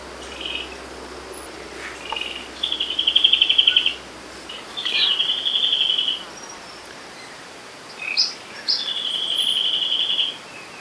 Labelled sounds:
Trilling Gnatwren (Ramphocaenus melanurus)
- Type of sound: song
- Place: Antonina, Parana Pousada Vila Flor Sede Orninthos, Brazil
- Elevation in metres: 120
- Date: 2019-04-18 9:55